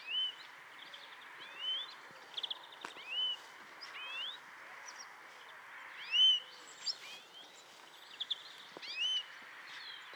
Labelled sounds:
European Greenfinch (Chloris chloris)